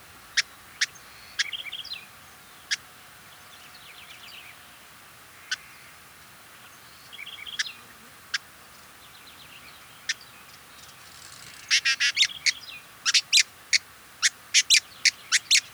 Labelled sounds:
Hooded Visorbearer (Augastes lumachella)